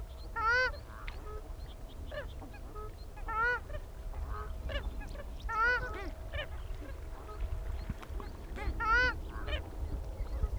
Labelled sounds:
South African Shelduck (Tadorna cana)
- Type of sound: call